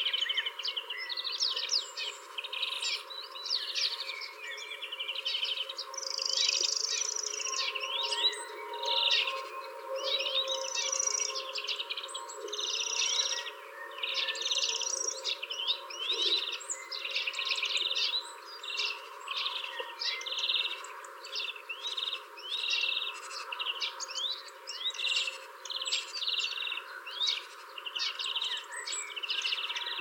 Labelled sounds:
European Greenfinch (Chloris chloris)